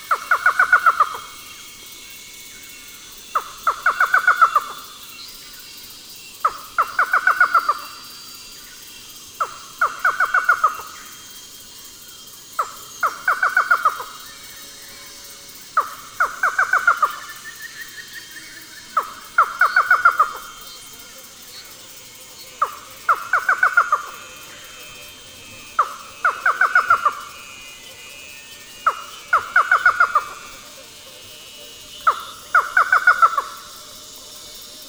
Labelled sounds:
Cryptic Forest Falcon (Micrastur mintoni)